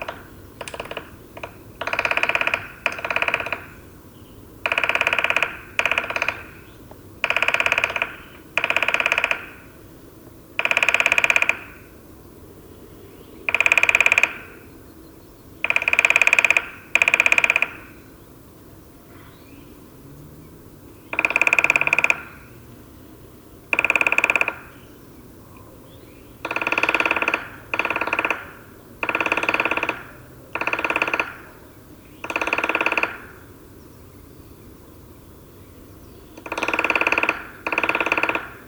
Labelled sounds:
Lesser Spotted Woodpecker (Dryobates minor)
- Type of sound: drumming